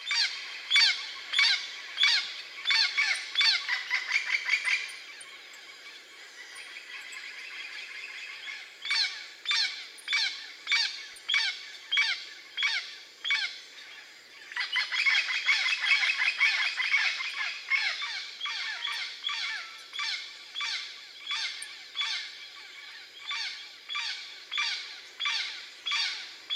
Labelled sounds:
Orange-winged Amazon (Amazona amazonica)